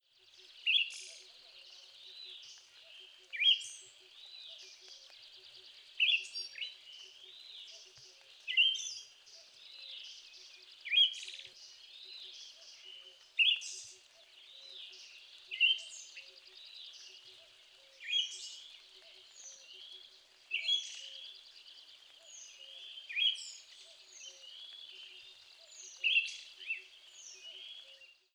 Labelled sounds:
Siberian Thrush (Geokichla sibirica)
- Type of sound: song
- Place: Mirnoye, Turukhansky District, Krasnoyarsk Krai, Russian Federation
- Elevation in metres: 20
- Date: 2018-06-24 02:00